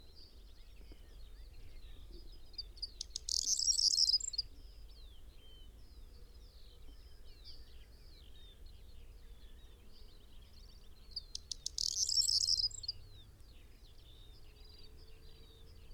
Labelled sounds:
Corn Bunting (Emberiza calandra)
- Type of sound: song
- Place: Ryedale District, (near Helperthorpe), North Yorkshire, England, United Kingdom
- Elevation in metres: 80
- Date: 2019-06-01 06:20